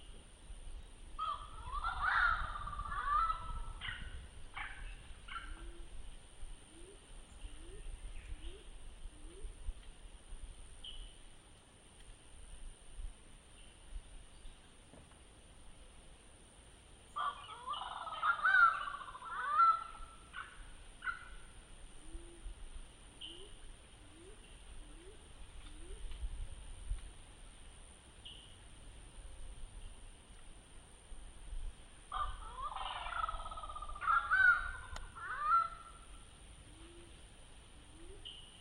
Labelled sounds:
Orange-footed Scrubfowl (Megapodius reinwardt)
- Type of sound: call